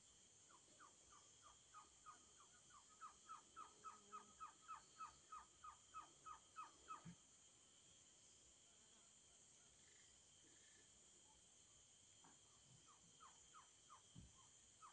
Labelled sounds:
Green-backed Trogon (Trogon viridis)
- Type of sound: song
- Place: Tabatinga, State of Amazonas, Brazil
- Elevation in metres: 80
- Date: 2023-07-23 08:40